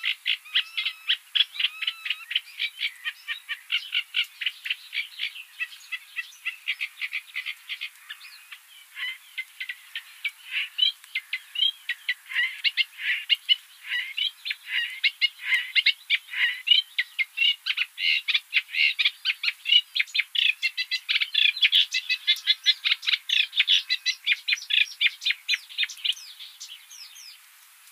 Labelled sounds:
Eurasian Reed Warbler (Acrocephalus scirpaceus)
- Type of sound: song